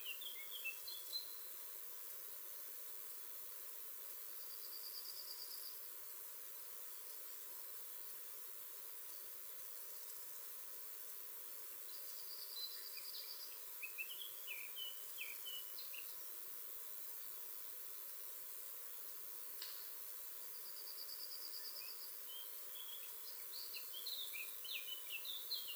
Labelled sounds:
Eurasian Blackcap (Sylvia atricapilla)
- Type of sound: song